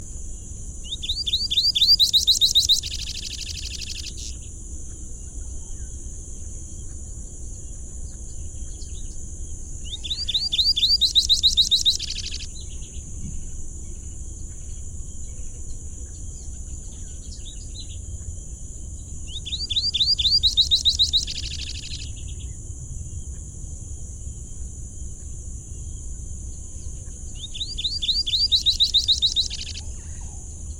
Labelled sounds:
Morelet's Seedeater (Sporophila morelleti)
- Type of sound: song
- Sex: male
- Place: Ixhuatlan del Sureste, Veracruz, Mexico
- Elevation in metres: 30
- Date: 2015-07-16 08:00
- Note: 100% sure id Wildtronics